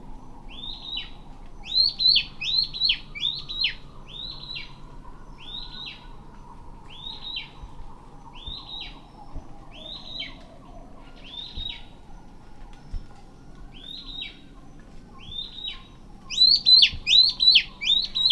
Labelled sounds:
Dot-backed Antbird (Hylophylax punctulatus)
- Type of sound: call, song
- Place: Tapirapé Aquirí National Forest, Brazil
- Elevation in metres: 220
- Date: 2021-08-16 07:30